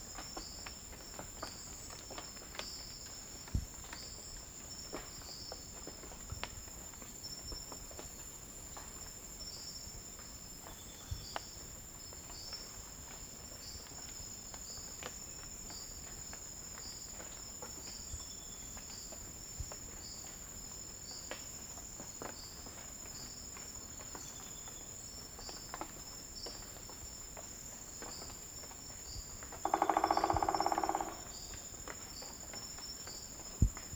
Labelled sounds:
Lineated Woodpecker (Dryocopus lineatus)
- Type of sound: drumming